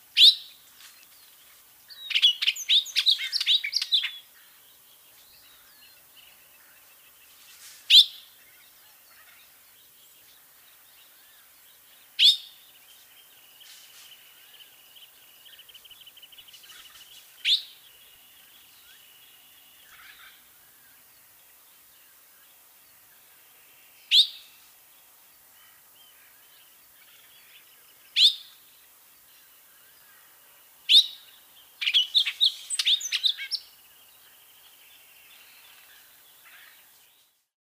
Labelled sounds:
Hooded Oriole (Icterus cucullatus)